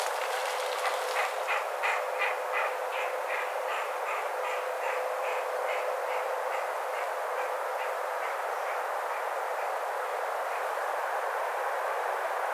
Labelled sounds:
Ring-necked Duck (Aythya collaris)
- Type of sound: call
- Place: Julian L. Capik Nature Preserve (near Sayreville), Middlesex County, New Jersey, United States
- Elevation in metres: 10
- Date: 2022-02-25 12:00
- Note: Freshwater Pond